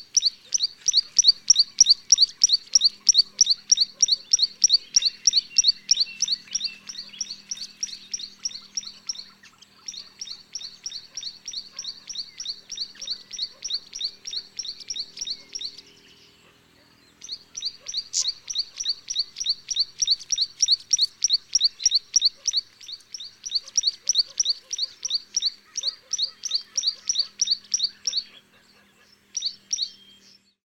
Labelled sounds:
Tawny-flanked Prinia (Prinia subflava)
- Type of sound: song